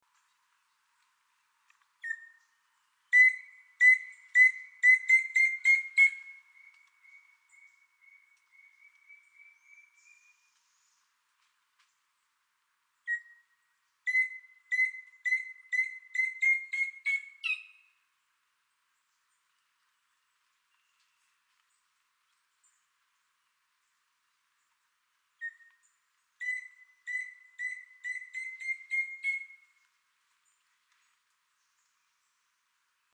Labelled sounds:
Chestnut-naped Antpitta (Grallaria nuchalis)
- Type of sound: song
- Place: R. N. Rio Blanco, Caldas, Colombia
- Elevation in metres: 2800
- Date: 2008-02-10 15:35
- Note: After playback, beautifully seen, what a bird!